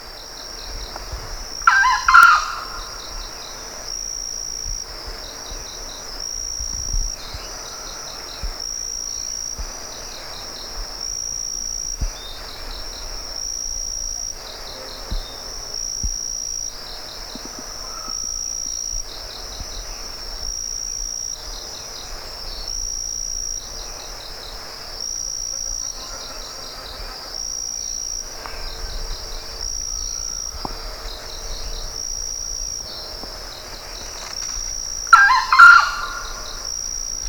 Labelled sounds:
Green Junglefowl (Gallus varius)
- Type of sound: Call
- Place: Flores, Bambor, Indonesia
- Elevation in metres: 750
- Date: 1997-08-11